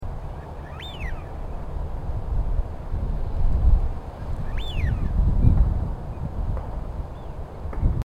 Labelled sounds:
Eurasian Wigeon (Mareca penelope)
- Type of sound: call
- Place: Rainham Marshes RPSB, Essex, England, United Kingdom
- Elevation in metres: 0
- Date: 2019-11-30 13:30
- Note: Birds calling from a mudbank on the River Thames